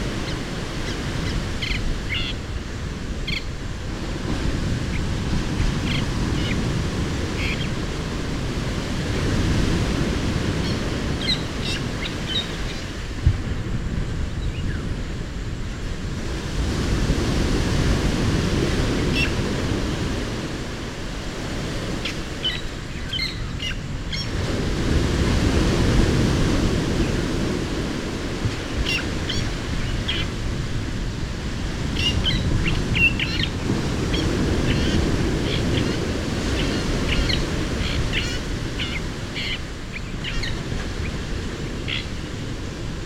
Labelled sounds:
Fork-tailed Drongo (Dicrurus adsimilis)
- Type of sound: song